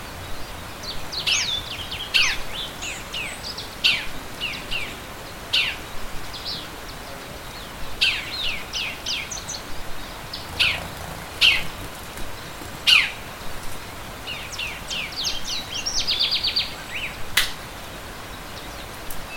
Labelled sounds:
House Wren (Troglodytes aedon)
- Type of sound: call
- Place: Reserva Guaquira, Vereda Pueblo Nuevo, Ubaque, Cundinamarca, Colombia
- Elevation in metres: 2800
- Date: 2017-03-20 07:30
- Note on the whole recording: At least 4 individuals very active foraging into bushes near forest edge of elfin forest. Recording distance was 7 meters